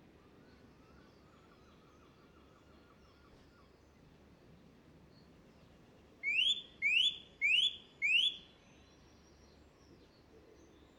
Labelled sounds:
Song Thrush (Turdus philomelos)
- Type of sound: song